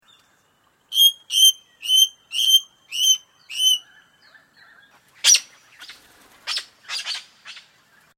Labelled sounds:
Australian King Parrot (Alisterus scapularis)
- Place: Sunny Corner, NSW, Australia
- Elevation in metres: 1203
- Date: 1992-03-03 06:30
- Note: 1 bird perched, then takes flight, pause shortened